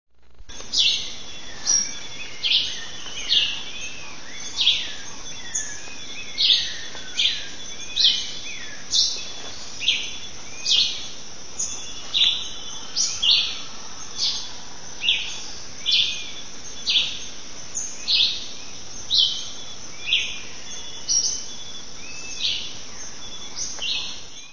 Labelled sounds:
Yellow-green Vireo (Vireo flavoviridis)
- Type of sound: song
- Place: El Chocoyero, Ticuantepe, Managua, Nicaragua
- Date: 2003-06-13